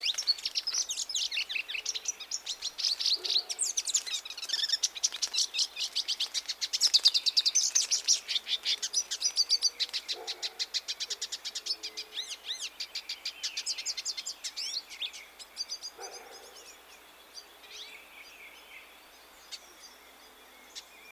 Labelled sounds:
Hooded Siskin (Spinus magellanicus)
- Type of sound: song
- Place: Pousada Paraíso, Taquaril - Petrópolis - RJ, Brazil
- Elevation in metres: 1400
- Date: 2013-10-13 06:21